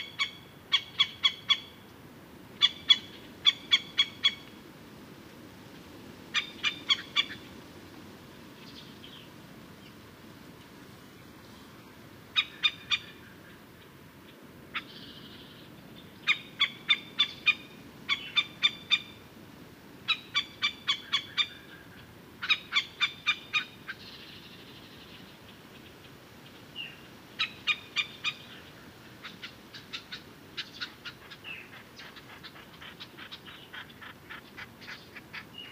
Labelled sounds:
Golden-fronted Woodpecker (Melanerpes aurifrons)
- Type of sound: call